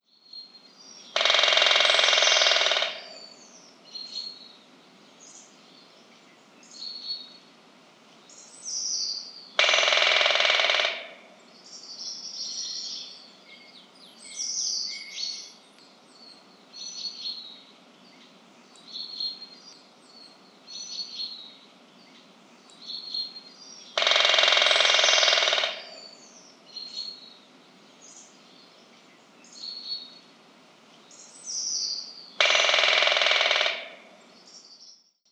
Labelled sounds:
Grey-headed Woodpecker (Picus canus)
- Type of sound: drumming
- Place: Baggböle, Umeå, Västerbottens län, Sweden
- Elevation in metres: 10
- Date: 2022-03-31 09:00
- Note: Sitting in lower part of big aspen tree. Looped track